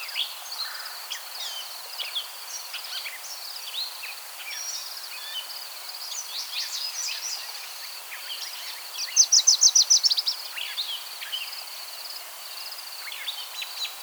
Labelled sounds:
Wilson's Warbler (Cardellina pusilla)